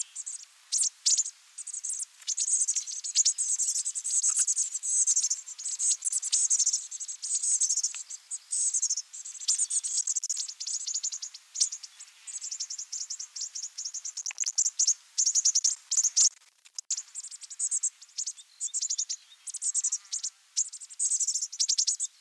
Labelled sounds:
American Bushtit (Psaltriparus minimus)
- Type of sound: call